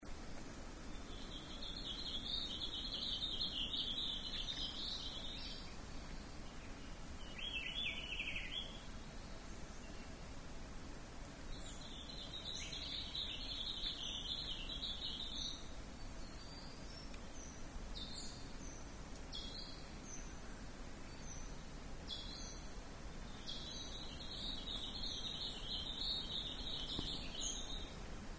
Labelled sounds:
Turquoise Flycatcher (Eumyias panayensis)
- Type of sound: song
- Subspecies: meridionalis
- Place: Sulawesi: nr Molino, Lompobattang Mts, Indonesia
- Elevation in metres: 1200
- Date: 2011-08-27 08:00